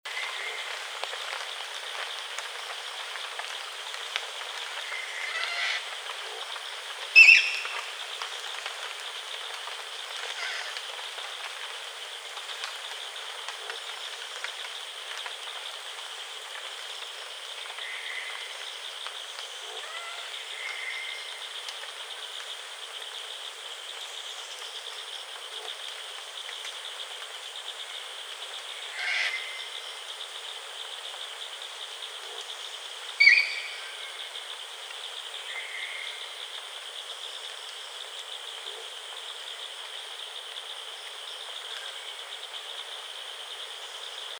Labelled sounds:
Alexandrine Parakeet (Psittacula eupatria)
- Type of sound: song
- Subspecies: magnirostris
- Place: Chidiya Tapu (KM2), South Andaman, Andaman and Nicobar Islands, India
- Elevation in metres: 80
- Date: 2015-01-02 08:00